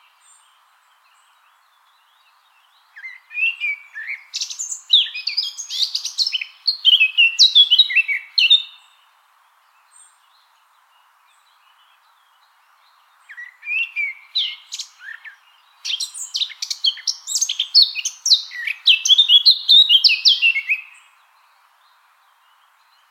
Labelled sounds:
Eurasian Blackcap (Sylvia atricapilla)
- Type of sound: song